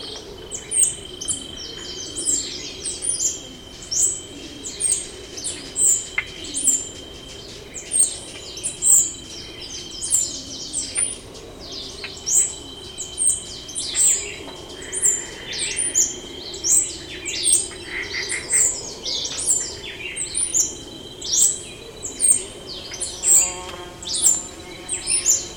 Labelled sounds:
Sierra Nevada Brushfinch (Arremon basilicus)
- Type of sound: song
- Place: San Lorenzo road, Santa Marta mountains, Magdalena, Colombia
- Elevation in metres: 2200
- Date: 2016-04-04 07:00